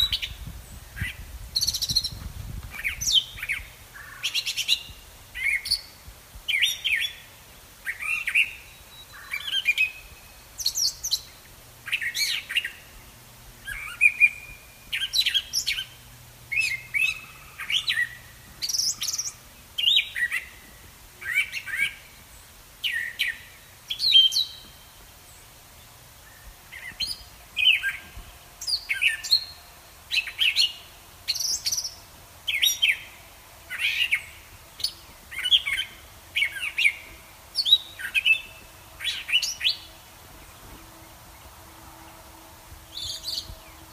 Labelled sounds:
Brown Thrasher (Toxostoma rufum)
- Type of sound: song